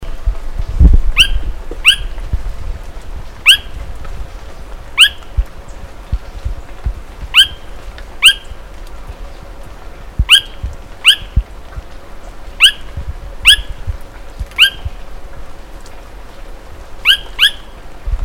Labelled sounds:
Blackish Tapaculo (Scytalopus latrans)
- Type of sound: song
- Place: FARALLON DE MEDINA, Colombia
- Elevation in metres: 2100
- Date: 2007-04-05 6:30